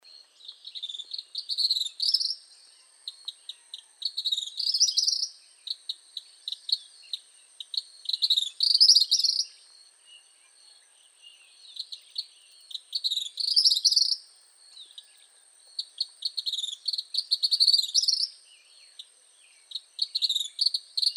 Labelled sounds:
Tropical Kingbird (Tyrannus melancholicus)
- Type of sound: dawn song
- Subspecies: satrapa
- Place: Las Cabras, Álamos, Sonora, Mexico
- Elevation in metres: 300
- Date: 2018-07-21 04:57